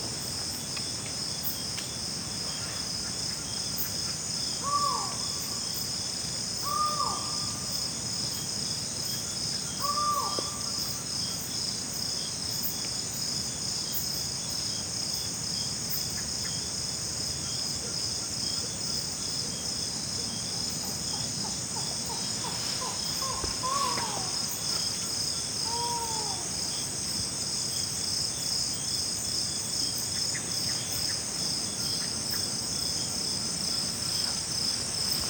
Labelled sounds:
Colima Pygmy Owl (Glaucidium palmarum)
- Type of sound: song